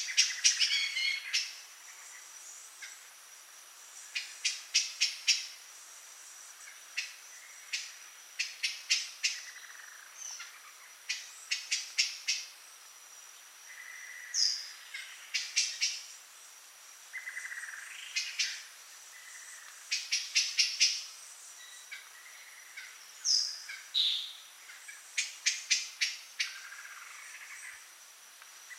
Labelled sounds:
Red-crowned Ant Tanager (Habia rubica)